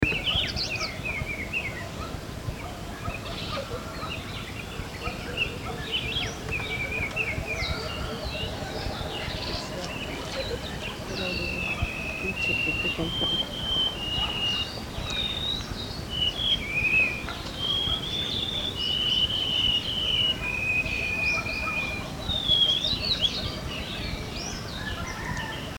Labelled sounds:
Black Shama (Copsychus cebuensis)
- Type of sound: song
- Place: Consolacion, Cebu, Philippines
- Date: 1994-01-03
- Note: Bird singing apparently starting with mimics